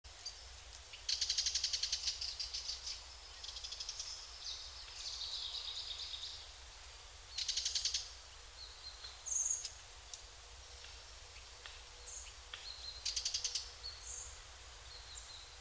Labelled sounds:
Sardinian Warbler (Curruca melanocephala)
- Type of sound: call
- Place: arroyo algarbe, hinojos, huelva, andalucía, Spain
- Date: 2016-09-20